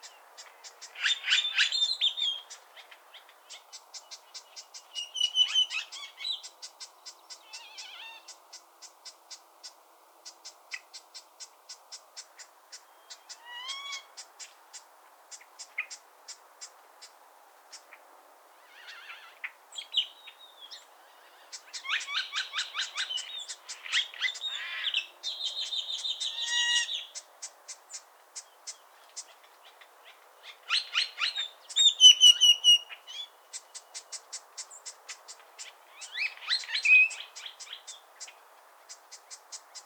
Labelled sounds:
Great-tailed Grackle (Quiscalus mexicanus)